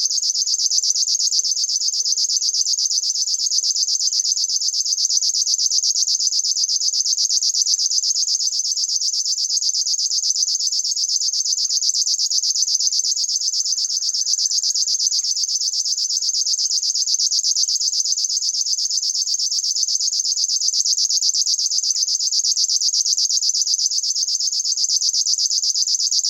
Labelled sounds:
River Warbler (Locustella fluviatilis)
- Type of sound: song